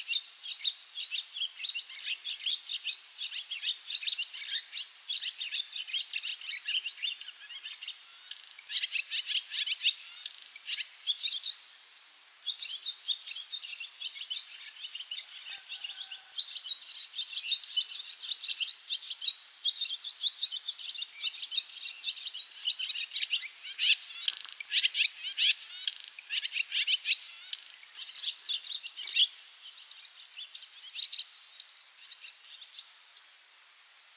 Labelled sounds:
Barn Swallow (Hirundo rustica)
- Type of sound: dawn song